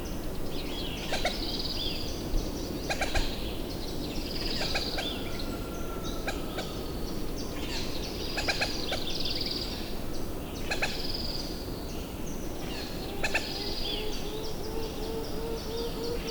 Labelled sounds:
Chestnut-throated Huet-huet (Pteroptochos castaneus)